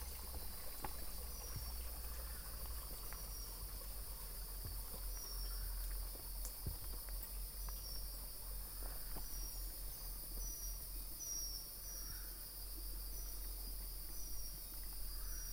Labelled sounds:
Bornean Forktail (Enicurus borneensis)
- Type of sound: call
- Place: Mt Kinabalu Nr Park HQ Sabah, Malaysia
- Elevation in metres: 1563
- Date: 2018-04-03 16:00